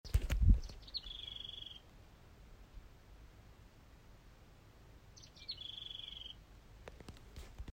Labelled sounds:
Streaked Scrub Warbler (Scotocerca inquieta)
- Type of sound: song
- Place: Al Bad, Tabuk Province, Saudi Arabia
- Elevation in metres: 2000
- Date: 2021-09-14 12:00